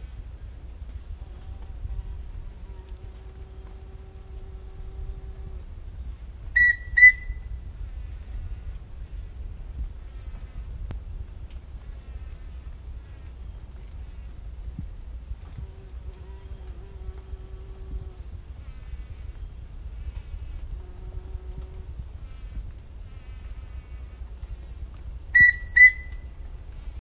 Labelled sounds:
Rufous-breasted Antthrush (Formicarius rufipectus)
- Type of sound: song